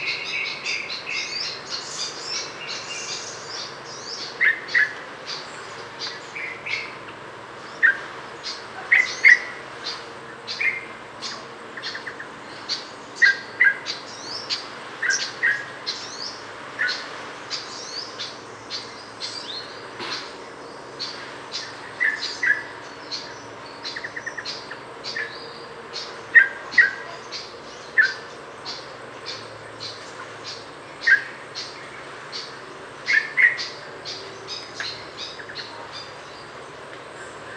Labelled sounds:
Yellow-vented Bulbul (Pycnonotus goiavier)
- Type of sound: call